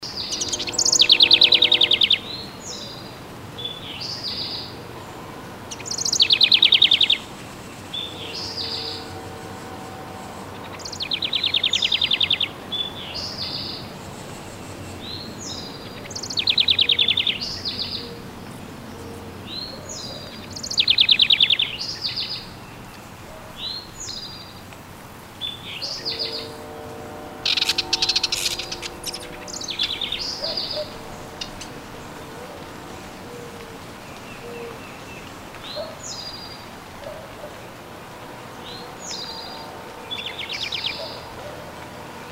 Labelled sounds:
House Wren (Troglodytes aedon)
- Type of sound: call, song
- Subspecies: aedon
- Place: Sharp's Ridge Memorial Park, Knoxville, Tennessee, United States
- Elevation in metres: 500
- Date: 2012-05-13